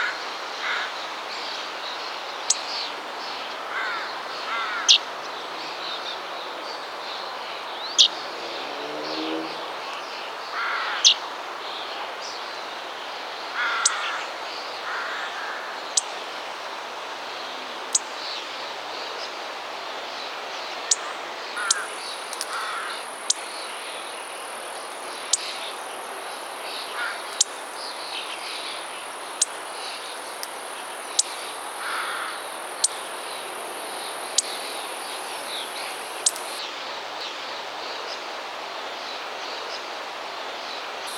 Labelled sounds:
Common Yellowthroat (Geothlypis trichas)
- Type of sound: call